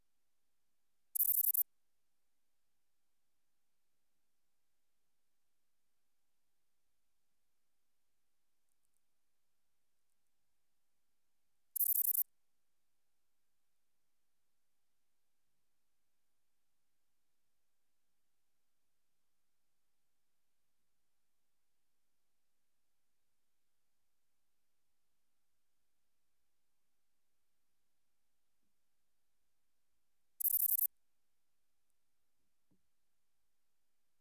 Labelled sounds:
Ephippiger diurnus
- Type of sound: calling song
- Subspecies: cunii
- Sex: male
- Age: adult
- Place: Fillols, Canigou (Camping les Sauterelles), Pyrenees Orientales, France
- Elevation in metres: 850
- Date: 1996-08-25
- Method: studio recording
- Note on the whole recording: Individual: 96052, mic att., 25°C, setting:5,5, social: m